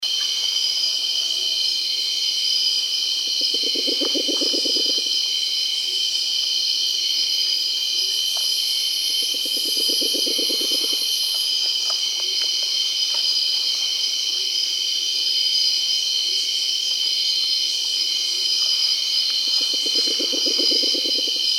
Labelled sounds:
Band-bellied Owl (Pulsatrix melanota)
- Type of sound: duet, song, song duet, juvenile screech
- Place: Peru Tunnel in Cordillera Escalera, San Martin, Peru
- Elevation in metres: 1100
- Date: 2005-07-26 18:50